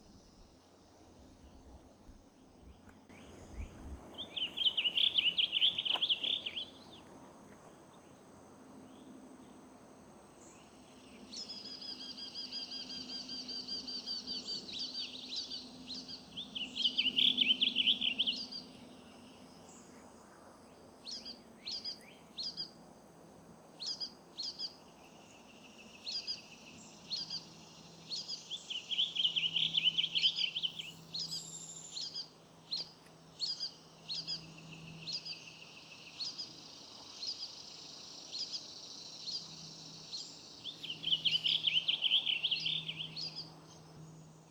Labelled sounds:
Blue Grosbeak (Passerina caerulea)
- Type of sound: song
- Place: Bloomingdale, Chatham County, Georgia, United States
- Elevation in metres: 20
- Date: 2016-07-06 09:30